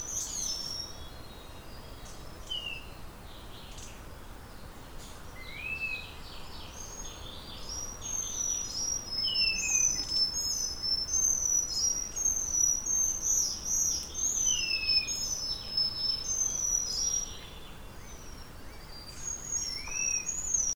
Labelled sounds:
Rufous-browed Flycatcher (Anthipes solitaris)
- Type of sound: song